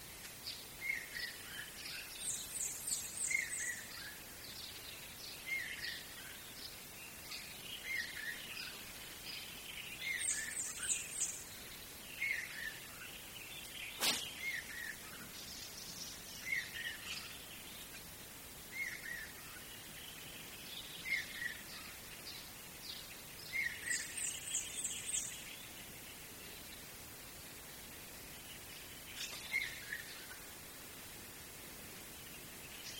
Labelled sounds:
Stork-billed Kingfisher (Pelargopsis capensis)
- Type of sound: call
- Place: Way Kambas NP, Lampung, Sumatra, Indonesia
- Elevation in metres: 30
- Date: 2015-03-07 17:00